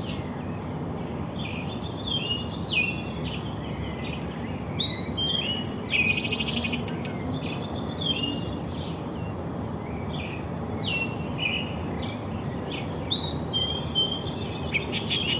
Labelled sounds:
Song Sparrow (Melospiza melodia)
- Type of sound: song